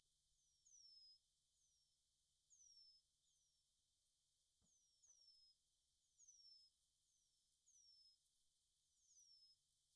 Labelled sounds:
Eurasian Penduline Tit (Remiz pendulinus)
- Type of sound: call
- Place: Caorle, Metropolitan City of Venice, Veneto, Italy
- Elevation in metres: 0
- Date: 2022-11-06 10:00